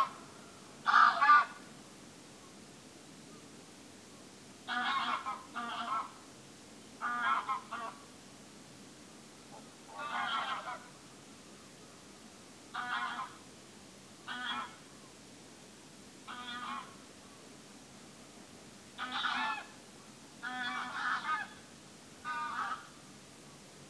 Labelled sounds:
Greylag Goose (Anser anser)